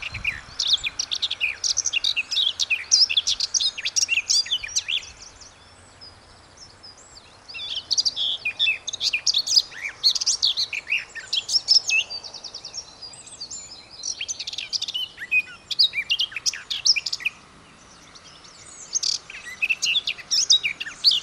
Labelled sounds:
Garden Warbler (Sylvia borin)
- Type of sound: song